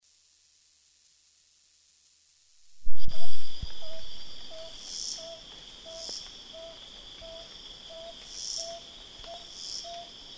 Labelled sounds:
Toucan Barbet (Semnornis ramphastinus)
- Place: NP Tatama, Pueblo Rico. Risaralda department., Colombia
- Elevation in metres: 1800
- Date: 2010-04-12 14:30